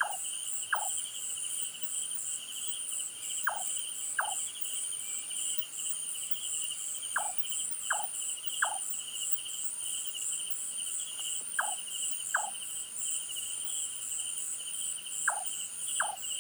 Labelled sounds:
Large-tailed Nightjar (Caprimulgus macrurus)
- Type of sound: song